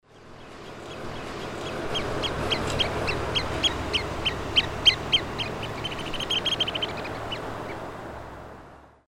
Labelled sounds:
Pearl Kite (Gampsonyx swainsonii)
- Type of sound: call, flight call
- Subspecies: magnus
- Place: Guayas: Pacoa Beach, Ecuador
- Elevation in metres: 5